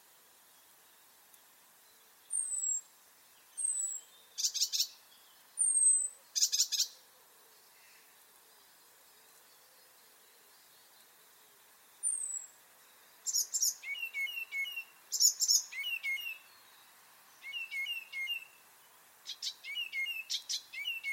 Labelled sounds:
Icterine Warbler (Hippolais icterina)
- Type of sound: song